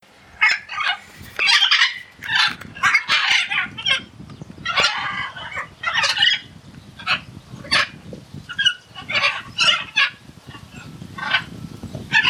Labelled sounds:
Blue-and-yellow Macaw (Ara ararauna)
- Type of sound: song
- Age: adult
- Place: Setor Samambaia, mata seca, perto da UFG-Agronomia, Goiânia-Goiás, Brazil
- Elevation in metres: 750
- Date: 2021-07-14 10:27
- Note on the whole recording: As araras estavam em uma interação amigável e pareciam estar brincando